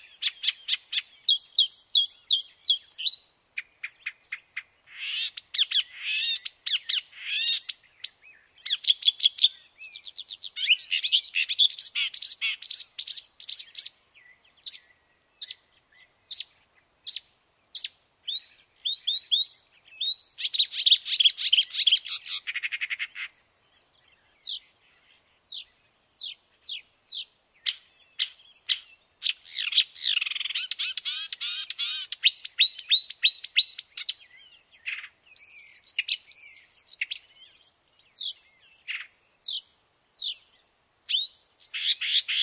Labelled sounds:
Marsh Warbler (Acrocephalus palustris)